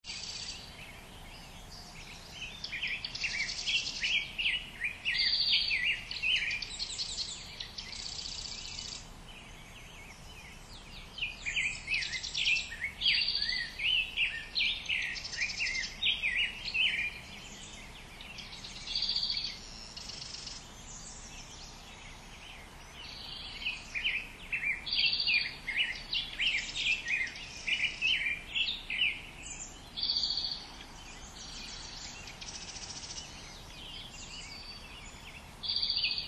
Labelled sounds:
Black-headed Grosbeak (Pheucticus melanocephalus)
- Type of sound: song
- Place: Blenkinsop Lake, Victoria, Vancouver Island, BC, Canada
- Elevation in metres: 60
- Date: 2011-05-18 06:00